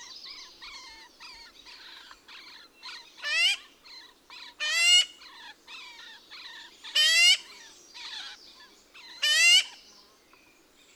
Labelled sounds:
Black-billed Magpie (Pica hudsonia)
- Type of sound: call